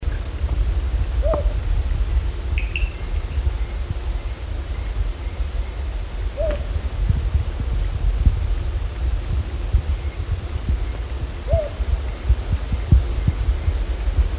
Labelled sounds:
Jocotoco Antpitta (Grallaria ridgelyi)
- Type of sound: call
- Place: Zamora-Chinchipe: Reserva Tapichalaca, Ecuador
- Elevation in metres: 2580
- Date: 2006-09-21 11:35